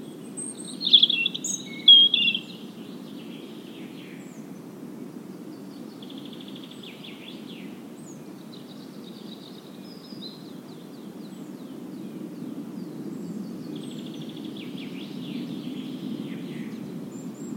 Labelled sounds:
European Robin (Erithacus rubecula)
- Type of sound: song